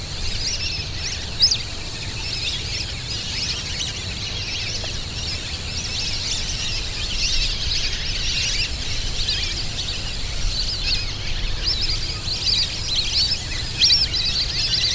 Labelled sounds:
Lesser Whistling Duck (Dendrocygna javanica)
- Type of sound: call
- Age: adult
- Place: Jahangirnagar University, Savar Upazila (near Savar Union), Dhaka District, Dhaka Division, Bangladesh
- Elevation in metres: 1
- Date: 2021-01-01 09:30
- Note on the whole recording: 1:00